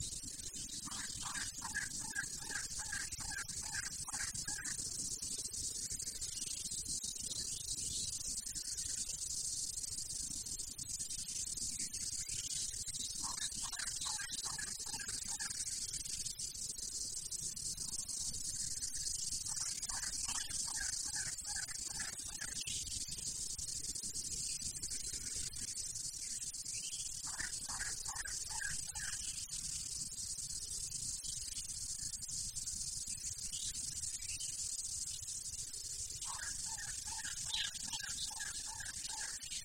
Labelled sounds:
Elegant Trogon (Trogon elegans)
- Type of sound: song
- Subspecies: ambiguus
- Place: Ejido San Vicente, Bucerias, Nayarit, Mexico
- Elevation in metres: 90
- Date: 2017-06-18 10:00